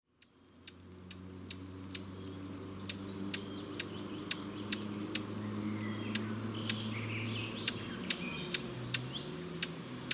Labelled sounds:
Lesser Whitethroat (Curruca curruca)
- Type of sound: call
- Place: Vehmaa, Vakka-Suomi, Finland
- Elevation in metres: 30
- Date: 2007-07-03 06:00